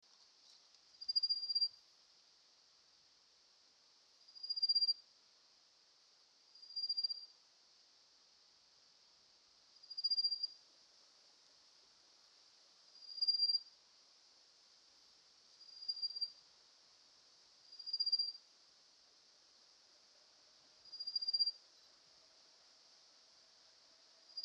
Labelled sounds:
Rufous-faced Warbler (Abroscopus albogularis)
- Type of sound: song
- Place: Big Jinshan Island, Shanghai, China
- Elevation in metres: 40
- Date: 2021-06-04 11:44